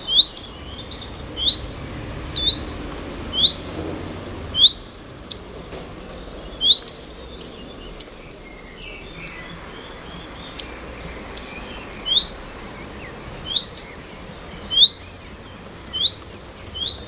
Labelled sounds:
Common Redstart (Phoenicurus phoenicurus)
- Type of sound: alarm call